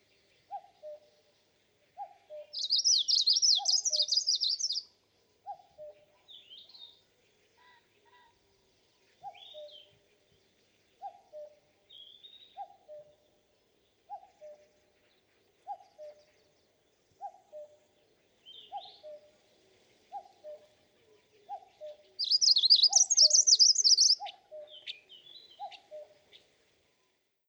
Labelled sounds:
Two-barred Warbler (Phylloscopus plumbeitarsus)
- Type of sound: song